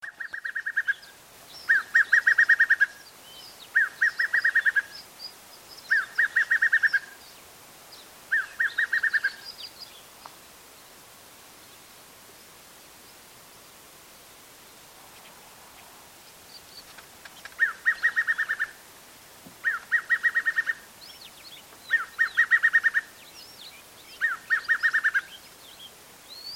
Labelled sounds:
Pale Chanting Goshawk (Melierax canorus)
- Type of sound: call
- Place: Graaff-Reinet, Western District, Eastern Cape, South Africa
- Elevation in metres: 800
- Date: 2018-08-09 11:00